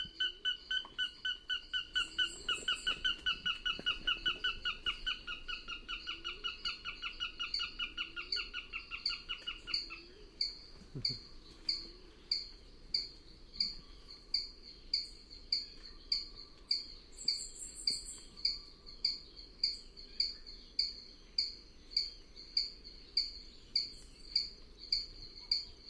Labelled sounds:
Madagascar Flufftail (Sarothrura insularis)
- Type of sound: song
- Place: Vohiparara trail, Ranomafana NP, Fianarantsoa Prov., Madagascar
- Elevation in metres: 1100
- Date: 2017-12-01 08:00